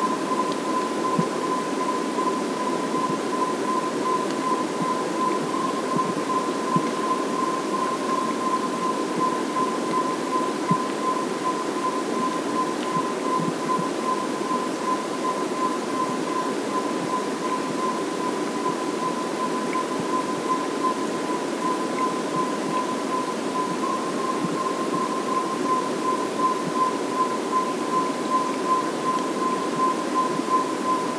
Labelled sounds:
Northern Saw-whet Owl (Aegolius acadicus)
- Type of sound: song